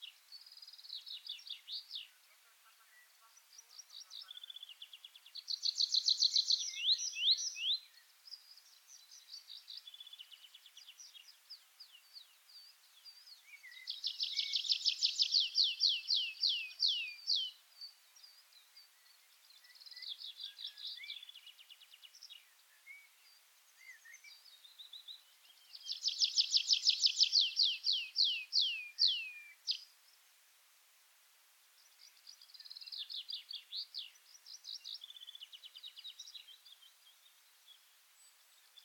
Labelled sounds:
Tree Pipit (Anthus trivialis)
- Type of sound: song